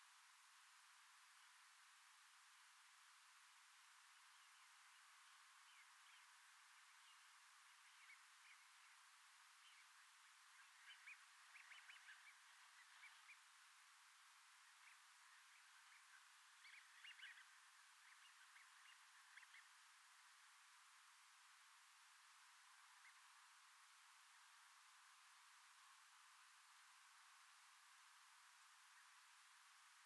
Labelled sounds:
Eurasian Wigeon (Mareca penelope)
- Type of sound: nocturnal flight call
- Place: Great Britain (near Nafferton), East Riding of Yorkshire, England, United Kingdom
- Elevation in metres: 10
- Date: 2021-03-20 19:57